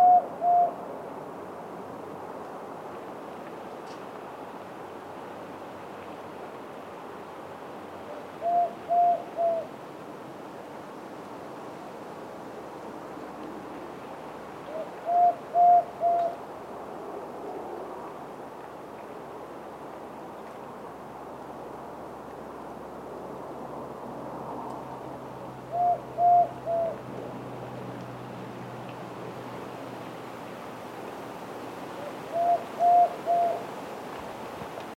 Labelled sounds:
Bare-shanked Screech Owl (Megascops clarkii)
- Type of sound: song